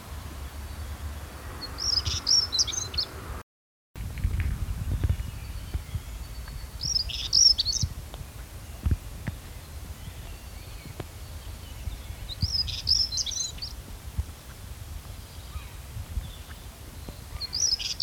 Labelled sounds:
European Stonechat (Saxicola rubicola)
- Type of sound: song